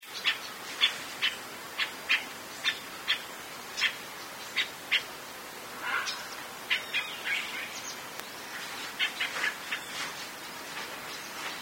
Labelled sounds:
Yellow-rumped Cacique (Cacicus cela)
- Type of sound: call
- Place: São Gabriel da Cachoeira, Amazonas, Brazil
- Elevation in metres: 70
- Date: 1998-12-22 07:20
- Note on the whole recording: one bird in tree on rocks in rio Negro